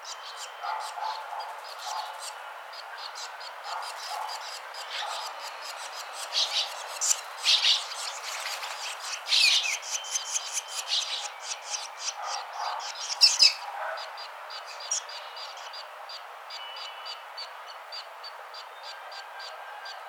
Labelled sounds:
Chestnut-collared Swallow (Petrochelidon rufocollaris)
- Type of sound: flight call